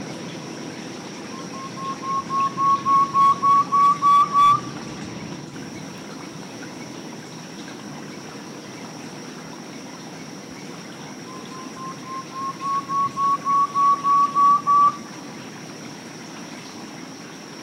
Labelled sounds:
Tepui Antpitta (Myrmothera simplex)
- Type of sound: song
- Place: Upper escalera, Bolivar, Venezuela
- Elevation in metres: 1000
- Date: 2002-07-25 16:00
- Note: ID certainty 100%. (Archiv. tape 153 side A track 7 seq. A)